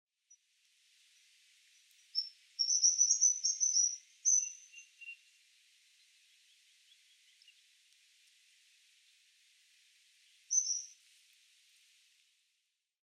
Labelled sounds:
Common Sandpiper (Actitis hypoleucos)
- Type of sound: call
- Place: Cape Nanhui, China
- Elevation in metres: 0
- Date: 2020-05-03 16:30